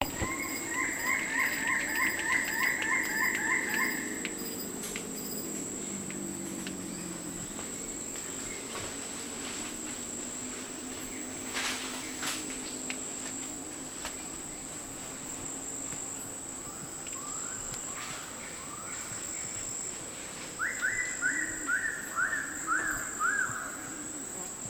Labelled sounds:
Pale-billed Sicklebill (Drepanornis bruijnii)
- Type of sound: song
- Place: Nimbokrang, Papua, Indonesia
- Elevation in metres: 70
- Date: 2017-10-25 10:00